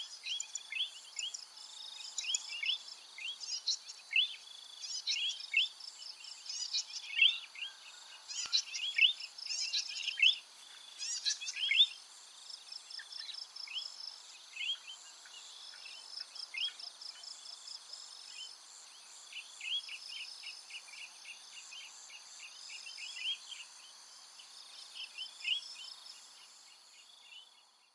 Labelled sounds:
Golden-headed Cisticola (Cisticola exilis)
- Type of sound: song